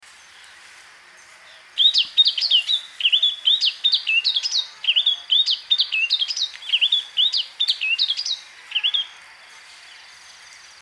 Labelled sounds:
Rufous-vented Grass Babbler (Laticilla burnesii)
- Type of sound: song
- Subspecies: burnesii
- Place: Harike wetlands, Talwandi Nepalan, Ferozepur, Punjab, India
- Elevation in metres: 220
- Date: 2016-01-14 11:02